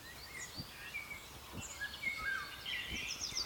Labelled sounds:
Eurasian Golden Oriole (Oriolus oriolus)
- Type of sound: song
- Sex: male
- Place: Mörbylånga Municipality, Kalmar län, Sweden
- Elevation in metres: 10
- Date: 2021-05-20 06:20